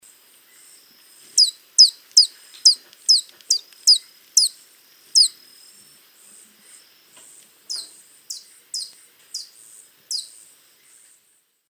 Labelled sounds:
Scale-throated Hermit (Phaethornis eurynome)
- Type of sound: call
- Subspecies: eurynome
- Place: Parque do Zizo, Sao Paulo state, Brazil
- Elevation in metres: 650
- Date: 2006-05-05 13:33
- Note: Garden of the pousada. Calls by a bird that returned at five minute intervals to feed at bromeliads